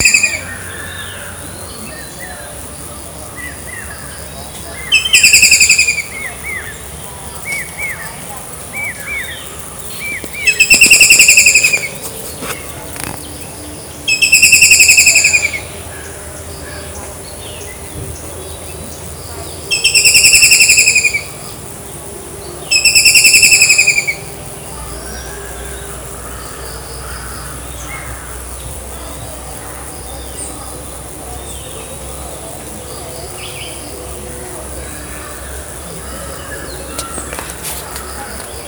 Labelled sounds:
White-throated Kingfisher (Halcyon smyrnensis)
- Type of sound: call, breeding call
- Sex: female
- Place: Kunnam, Mavelikara, Alappuzha, India
- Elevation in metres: 10
- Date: 2016-04-01 08:30